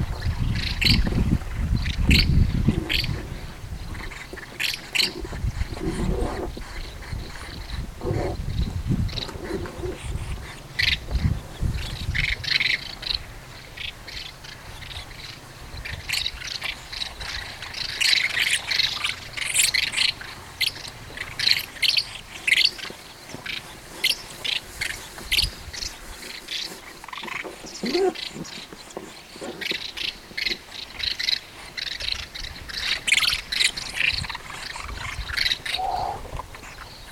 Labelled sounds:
Common House Martin (Delichon urbicum)